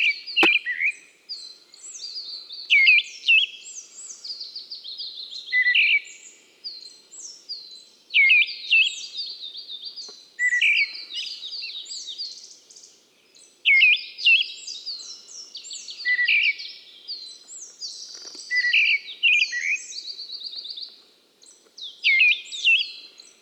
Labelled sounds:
Eyebrowed Thrush (Turdus obscurus)
- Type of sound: song